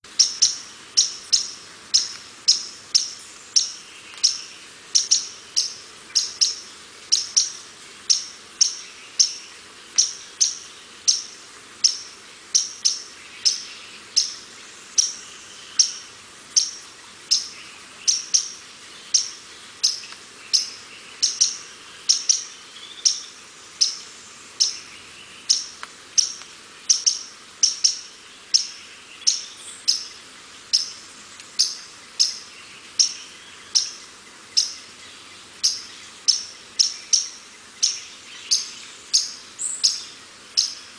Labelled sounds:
Rufous-breasted Leaftosser (Sclerurus scansor)
- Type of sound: song
- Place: Vidal Ramos, Santa Catarina, Brazil
- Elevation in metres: 360
- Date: 2011-10-26 07:31